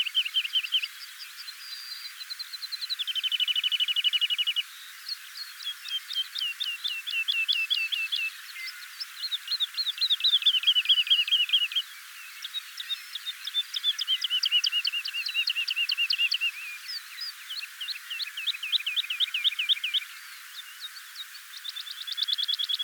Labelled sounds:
Woodlark (Lullula arborea)
- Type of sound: song